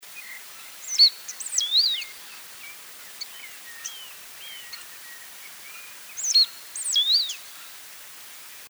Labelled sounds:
Pampa Finch (Embernagra platensis)
- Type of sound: song
- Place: Itatiaia National Park. Agulhas Negras road, Brazil
- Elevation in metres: 2100
- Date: 1997-09-19 09:24
- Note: Brejo da Lapa - singing in middle of marsh